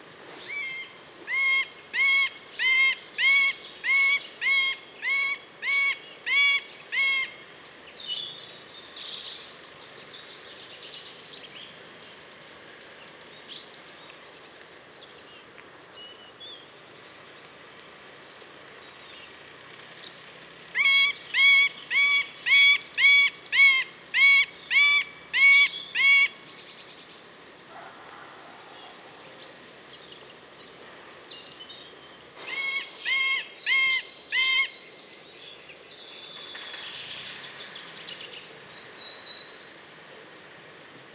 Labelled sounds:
Middle Spotted Woodpecker (Dendrocoptes medius)
- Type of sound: song
- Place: Rambouillet, Yvelines, Île-de-France, France
- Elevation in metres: 170
- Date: 2020-03-07 07:00